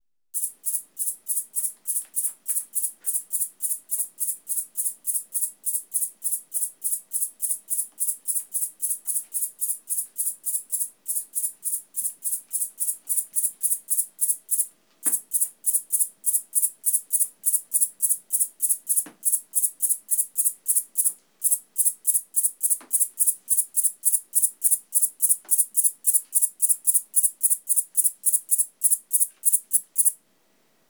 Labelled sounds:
Liara magna
- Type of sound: calling song
- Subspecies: brachyptera
- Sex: male
- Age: adult
- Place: Nakhon Ratchasima, Khao Yai, Nam Tok Pakluai Mai (Orchid waterfall), Thailand
- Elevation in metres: 650
- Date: 1995-07-29 04:00
- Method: studio recording